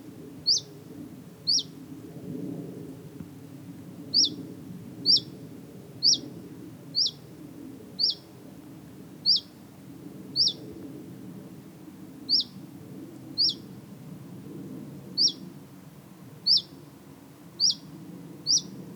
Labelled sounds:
Common Chiffchaff (Phylloscopus collybita)
- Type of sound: call